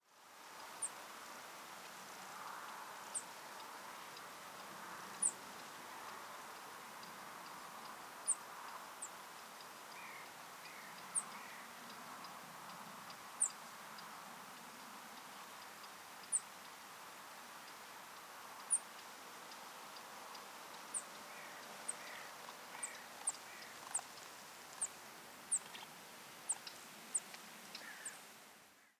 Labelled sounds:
Rock Bunting (Emberiza cia)
- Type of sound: call
- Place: Neussargues en Pinatelle, Cantal, Auvergne-Rhône-Alpes, France
- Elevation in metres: 850
- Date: 2017-10-15 14:00
- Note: Same bird as XC473296. High-pass filtered (2000Hz, 6dB)